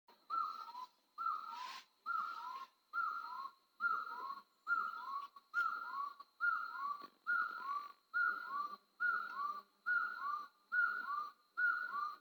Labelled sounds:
Hainan Partridge (Arborophila ardens)
- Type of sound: call
- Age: adult
- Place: Hainan, China
- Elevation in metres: 900
- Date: 2021-03-13 16:57
- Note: about 10 meters away